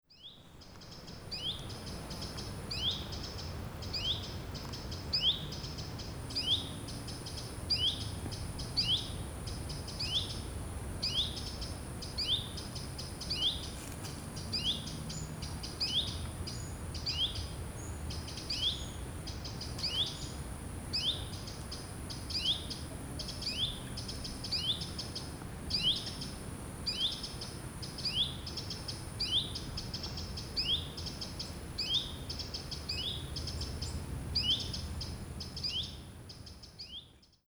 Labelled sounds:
Common Chiffchaff (Phylloscopus collybita)
- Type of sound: alarm call
- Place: Naturpark Stromberg-Heuchelberg, Baden-Württemberg, Germany
- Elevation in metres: 420
- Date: 2015-07-11